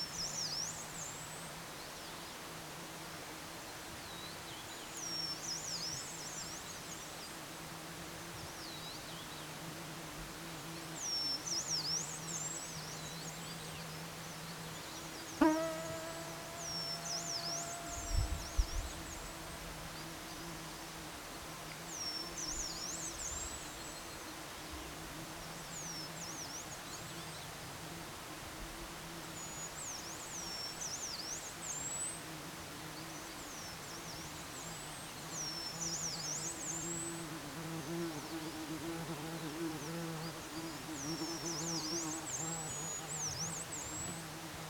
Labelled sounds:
Yellow-browed Warbler (Phylloscopus inornatus)
- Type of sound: song